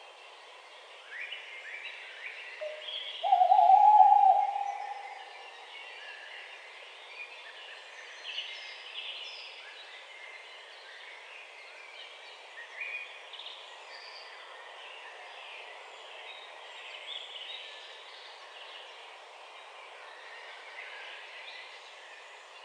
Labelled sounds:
Tawny Owl (Strix aluco)
- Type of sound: song